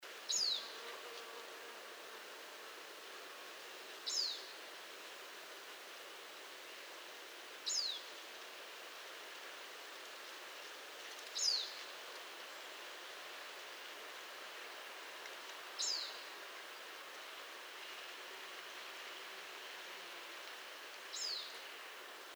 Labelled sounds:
Hooded Grosbeak (Hesperiphona abeillei)
- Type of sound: call
- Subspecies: pallida
- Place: Mesa de Arturo area, above Urique, Chihuahua, Mexico
- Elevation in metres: 2100
- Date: 2013-08-12 12:59